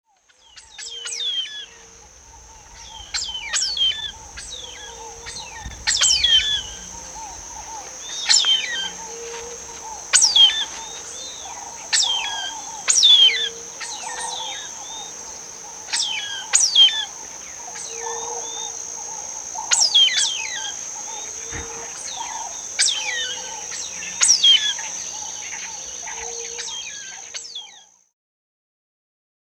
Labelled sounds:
Groove-billed Ani (Crotophaga sulcirostris)
- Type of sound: call
- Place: Hato La Fe, Venezuela
- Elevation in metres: 150